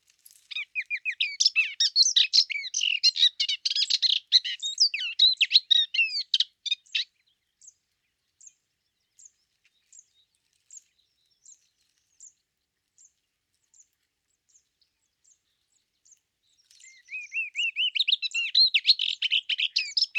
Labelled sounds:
Moustached Warbler (Acrocephalus melanopogon)
- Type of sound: song